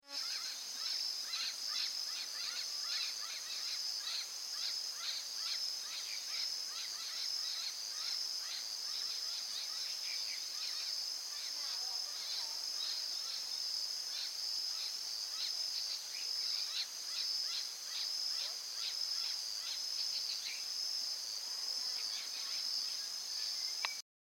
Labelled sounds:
Vinaceous-breasted Amazon (Amazona vinacea)
- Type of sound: song
- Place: Belo Oriente, Minas Gerais, Brazil
- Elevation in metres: 260
- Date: 2014-03-19 18:00